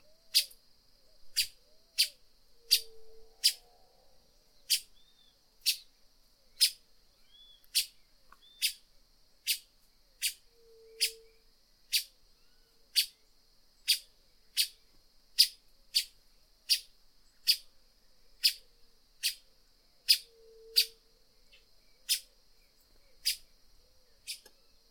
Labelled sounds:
Silver-beaked Tanager (Ramphocelus carbo)
- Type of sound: call
- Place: Botucatu, São Paulo, Brazil
- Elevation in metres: 850
- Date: 2018-07-27 07:30